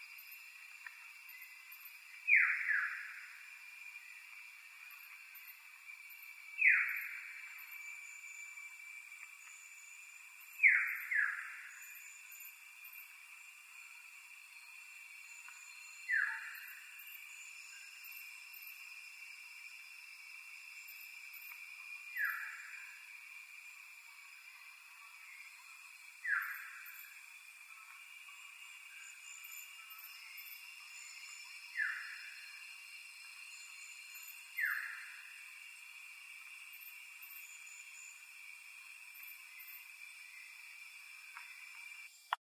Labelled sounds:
Cayenne Jay (Cyanocorax cayanus)
- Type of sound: song